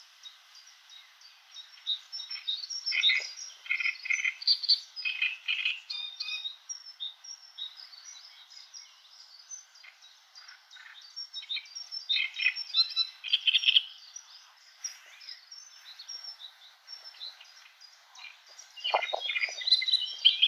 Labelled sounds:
Great Reed Warbler (Acrocephalus arundinaceus)
- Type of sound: song